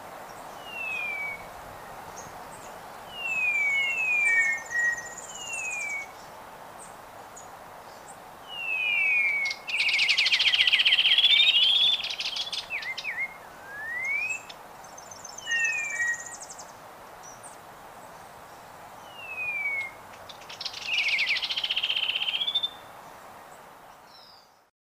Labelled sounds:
Black-winged Saltator (Saltator atripennis)